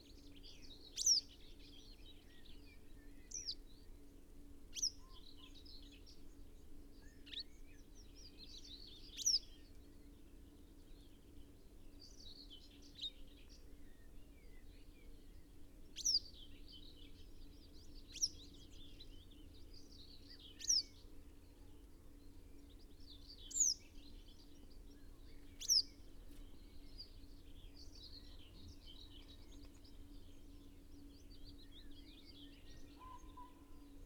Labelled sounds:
Western Yellow Wagtail (Motacilla flava)